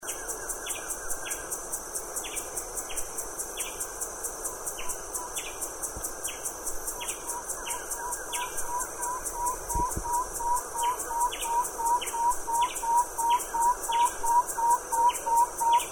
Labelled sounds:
Spotted Bamboowren (Psilorhamphus guttatus)
- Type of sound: song
- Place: Reserva Yasi Yatere (area PP Mocona), El Soberbio, Guarani, Misiones, Argentina
- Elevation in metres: 140
- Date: 2013-01-29 17:00